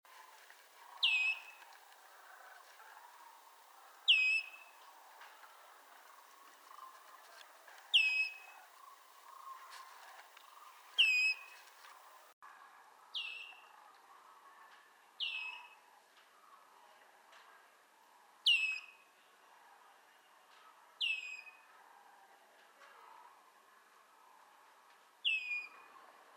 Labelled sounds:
Say's Phoebe (Sayornis saya)
- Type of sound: call
- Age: adult
- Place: Whitewater Draw WA, near McNeal, Cochise Co, Arizona, United States
- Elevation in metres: 1200
- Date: 2020-11-12 15:43
- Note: calls of a whistle type; no sign of alarm; interval shortened at 0:13; individual could be resident, wintering, or migrating